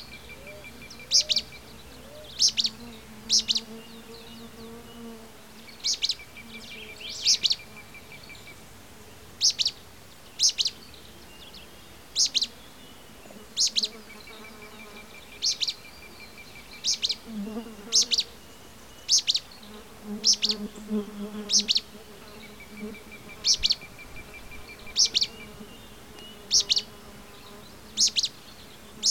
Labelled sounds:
Pale-breasted Spinetail (Synallaxis albescens)
- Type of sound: song